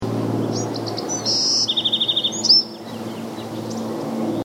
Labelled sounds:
Bewick's Wren (Thryomanes bewickii)
- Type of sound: song
- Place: Dorostkar Park (near Reno), Washoe County, Nevada, United States
- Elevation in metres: 1400
- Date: 2017-05-01 16:03